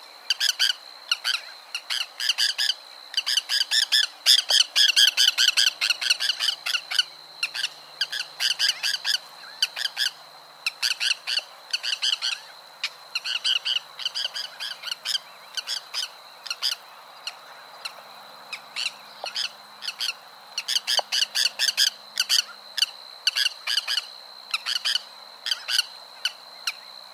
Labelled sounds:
Forster's Tern (Sterna forsteri)
- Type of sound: call